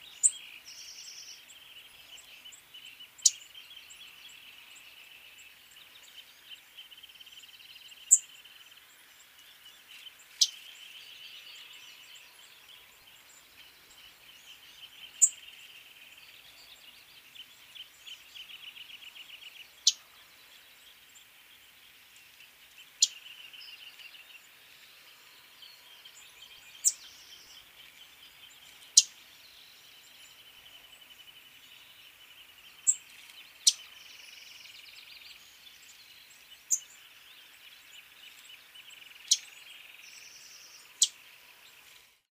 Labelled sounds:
Black-throated Grey Warbler (Setophaga nigrescens)